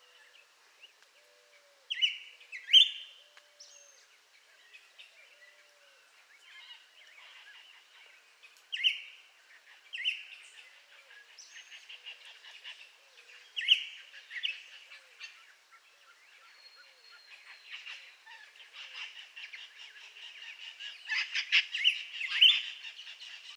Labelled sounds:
Yellow Grosbeak (Pheucticus chrysopeplus)
- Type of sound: song